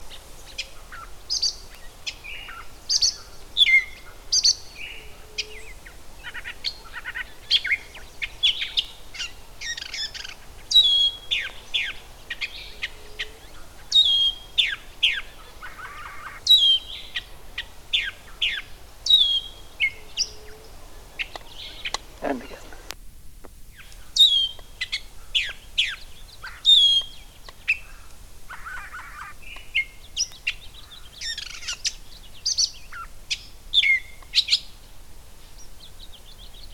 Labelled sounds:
Ocellated Thrasher (Toxostoma ocellatum)
- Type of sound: song
- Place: Monte Alban, Oaxaca 1500 -, Mexico
- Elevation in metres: 1600
- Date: 2001-03-13 07:00